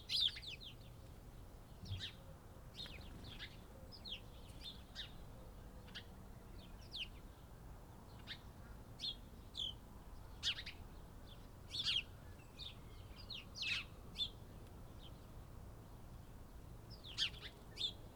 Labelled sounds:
House Sparrow (Passer domesticus)
- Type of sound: call